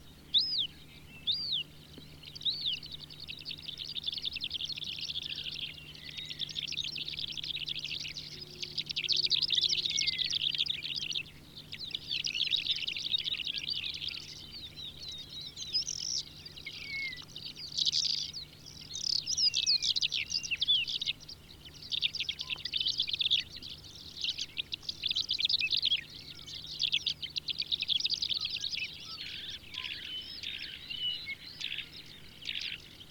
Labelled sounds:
Mediterranean Short-toed Lark (Alaudala rufescens)
- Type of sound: call, song
- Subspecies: apetzii
- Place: El Planeron SEO reserve, Campo de Belchite (near Belchite), Zaragoza, Aragón, Spain
- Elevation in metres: 260
- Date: 2006-03-26 06:00
- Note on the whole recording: Acoustic ID by Per Alström